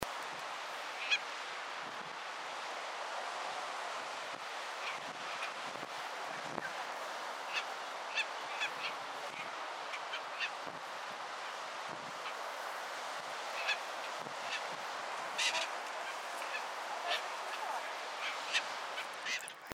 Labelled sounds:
Red-tailed Tropicbird (Phaethon rubricauda)
- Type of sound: call
- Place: Kilauea, Kauai County, Hawaii, United States
- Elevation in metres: 10
- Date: 2014-04-09 10:30
- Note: Natural vocalizations of adults as they coasted in updrafts along sea cliffs at point